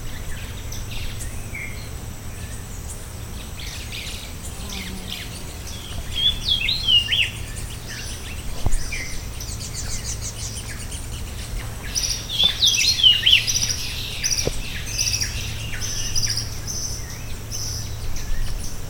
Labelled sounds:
Spot-breasted Wren (Pheugopedius maculipectus)
- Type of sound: song
- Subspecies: petersi
- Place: Cano Negro, Costa Rica
- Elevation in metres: 30
- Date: 2022-04-16 09:00